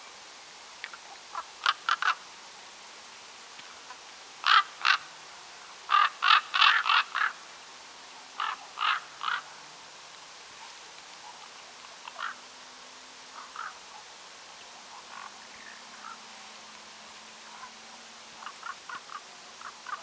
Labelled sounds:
Northern Raven (Corvus corax)
- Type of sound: call, flight call
- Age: adult
- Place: Mala Mlaka, City of Zagreb, Croatia
- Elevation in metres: 110
- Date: 2024-01-21 16:30
- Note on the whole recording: Birds flying to roost